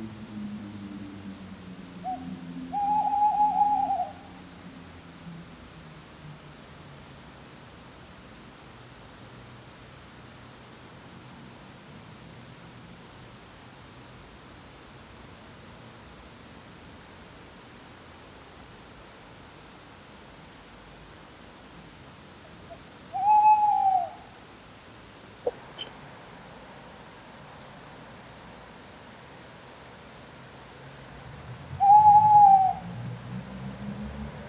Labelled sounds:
Tawny Owl (Strix aluco)
- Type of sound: call